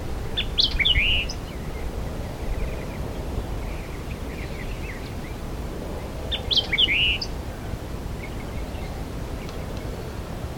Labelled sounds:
White-eyed Vireo (Vireo griseus)
- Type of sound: song